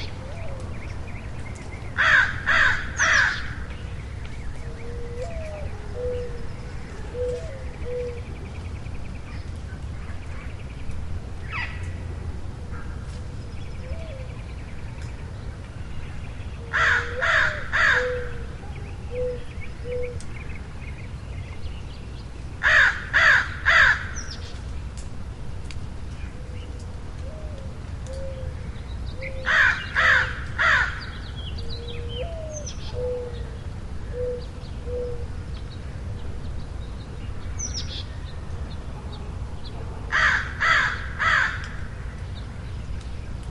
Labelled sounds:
American Crow (Corvus brachyrhynchos)
- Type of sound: call